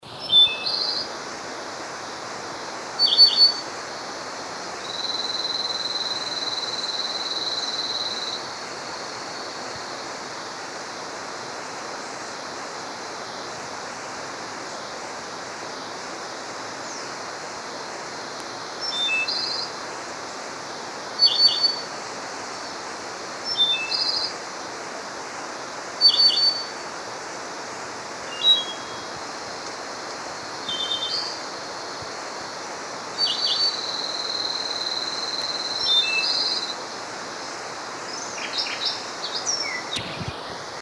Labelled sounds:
Andean Solitaire (Myadestes ralloides)
- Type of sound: song
- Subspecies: plumbeiceps
- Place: AM Ecuador El Oro: Daucay
- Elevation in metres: 600
- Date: 1993-04-19